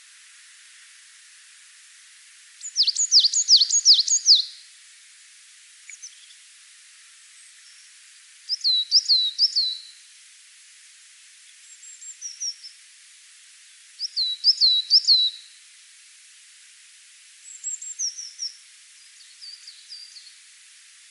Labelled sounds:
Coal Tit (Periparus ater)
- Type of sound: song